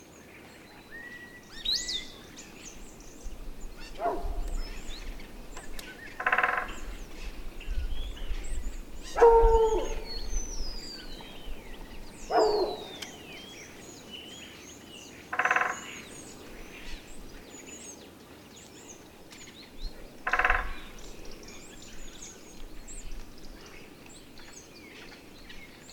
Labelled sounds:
Great Spotted Woodpecker (Dendrocopos major)
- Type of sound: drumming
- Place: La CasaBlanca, Catalunya, Spain
- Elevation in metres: 700
- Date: 2021-01-15 09:20